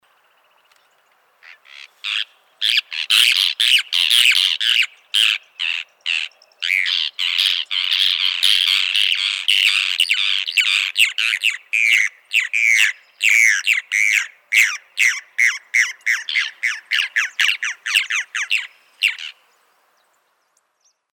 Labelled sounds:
Brown Cacholote (Pseudoseisura lophotes)
- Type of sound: duet, song
- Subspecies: argentina
- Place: Barra do Quaraí, Brazil
- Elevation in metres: 50
- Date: 2004-08-26 09:34
- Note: Espinilho parkland. Natural